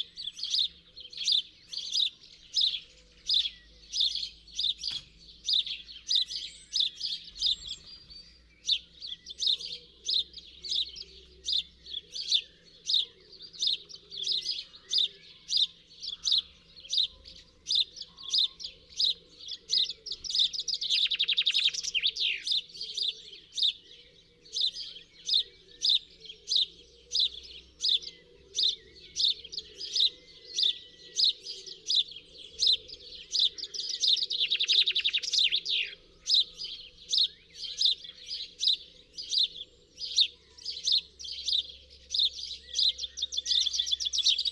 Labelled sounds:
House Sparrow (Passer domesticus)
- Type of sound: call